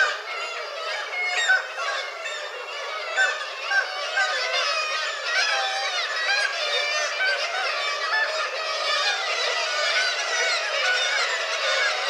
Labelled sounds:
Black-legged Kittiwake (Rissa tridactyla)